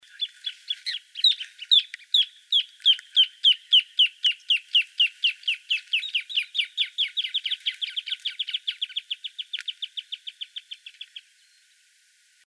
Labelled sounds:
Chestnut-backed Thornbird (Phacellodomus dorsalis)
- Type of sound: song
- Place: Celendín, Cajamarca, Peru
- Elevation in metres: 2100
- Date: 2016-10-26 15:30